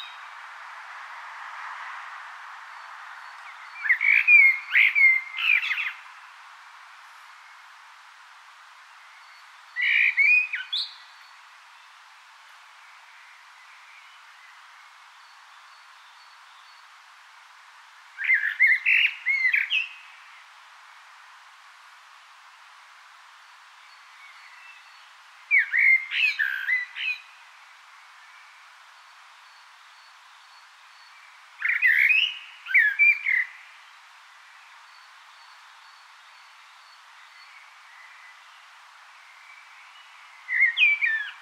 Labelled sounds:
Common Blackbird (Turdus merula)
- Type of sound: song